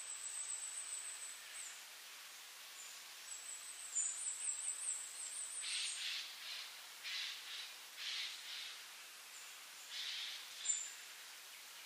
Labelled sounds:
Common Firecrest (Regulus ignicapilla)